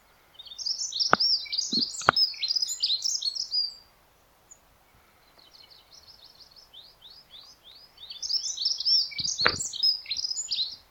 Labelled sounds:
Dunnock (Prunella modularis)
- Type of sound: song
- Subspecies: obscura
- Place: Stepantsminda, Mtskheta-Mtianeti, Georgia
- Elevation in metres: 1900
- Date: 2023-04-26 7:18
- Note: Some noise reduction applied